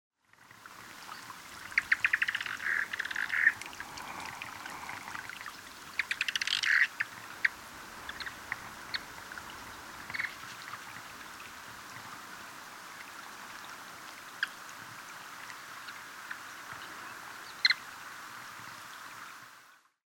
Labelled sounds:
Lesser Sand Plover (Charadrius mongolus)
- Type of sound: call, song
- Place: Chuma'er river plains, Qinghai, China
- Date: 2019-07-16 11:00